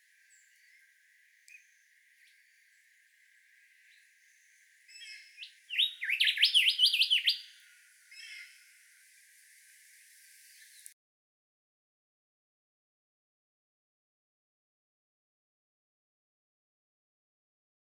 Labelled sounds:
Rufous Whistler (Pachycephala rufiventris)